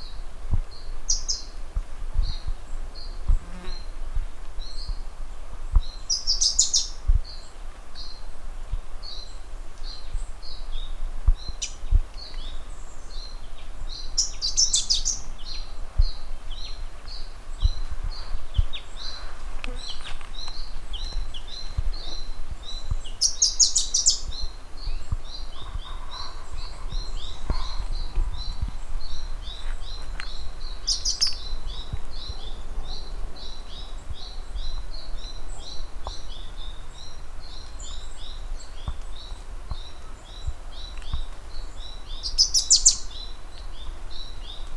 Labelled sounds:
Wilson's Warbler (Cardellina pusilla)